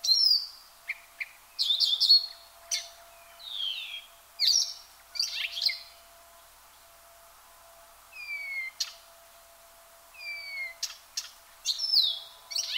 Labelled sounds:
Blyth's Reed Warbler (Acrocephalus dumetorum)